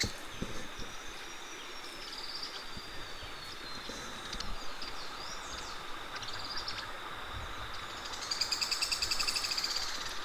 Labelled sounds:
Buff-browed Foliage-gleaner (Syndactyla rufosuperciliata)
- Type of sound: song